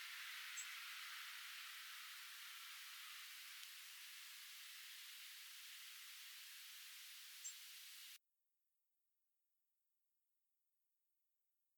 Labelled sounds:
European Robin (Erithacus rubecula)
- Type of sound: flight call, nocturnal flight call
- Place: Ambazac, Haute-Vienne, Nouvelle-Aquitaine, France
- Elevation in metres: 360
- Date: 2021-04-21 03:00